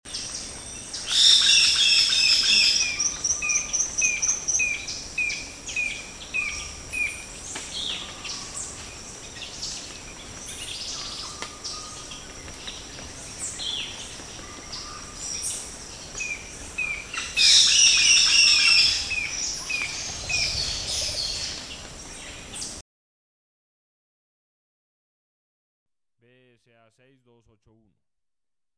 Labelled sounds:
Black-headed Parrot (Pionites melanocephalus)